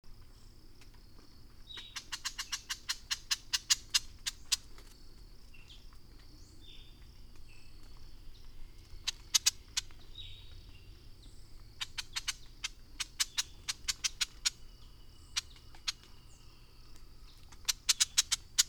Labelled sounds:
Long-billed Wren (Cantorchilus longirostris)
- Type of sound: call, song
- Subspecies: longirostris
- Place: Ubatuba, SP. Folha Seca, Brazil
- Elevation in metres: 30
- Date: 2002-06-11 07:50
- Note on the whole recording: Humid coastal forest - further vocs. by birds in XC82430 and XC211601- no further playback